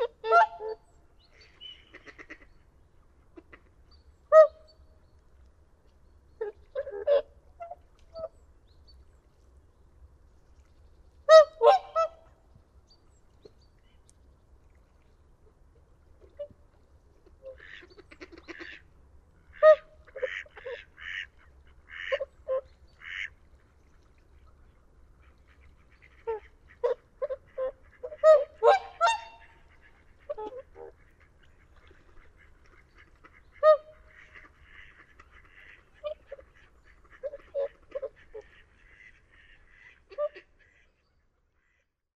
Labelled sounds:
Whooper Swan (Cygnus cygnus)
- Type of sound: call